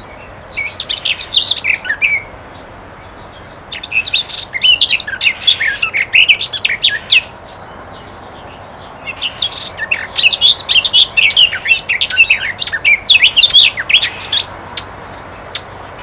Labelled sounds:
Garden Warbler (Sylvia borin)
- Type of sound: song